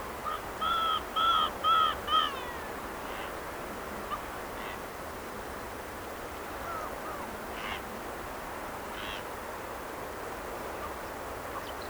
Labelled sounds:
Slender-billed Gull (Chroicocephalus genei)